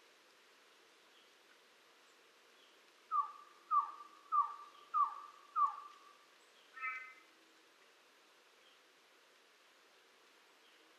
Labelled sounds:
Mountain Trogon (Trogon mexicanus)
- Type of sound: song